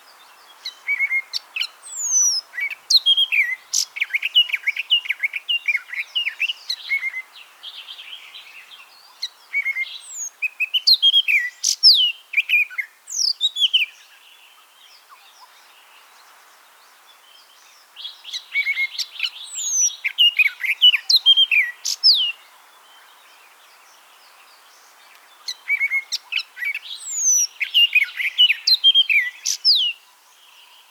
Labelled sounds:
White-throated Robin-Chat (Cossypha humeralis)
- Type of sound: song